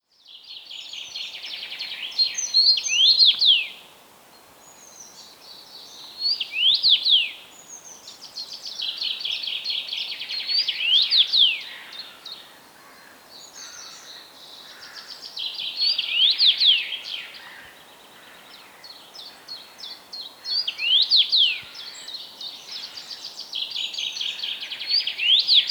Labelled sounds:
Common Rosefinch (Carpodacus erythrinus)
- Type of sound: song
- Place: Porvarinlahti, Helsinki, Uusimaa, Finland
- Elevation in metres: 0
- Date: 2020-05-17 08:30